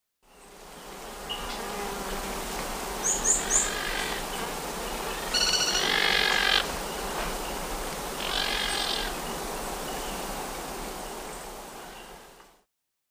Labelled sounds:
Band-tailed Pigeon (Patagioenas fasciata)
- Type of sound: flight call
- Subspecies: albilinea
- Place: Esmeraldas: Cayapachupa, Cordillera de Toisán, Cotacachi-Cayapas Ecological Reserve, Ecuador
- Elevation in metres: 3300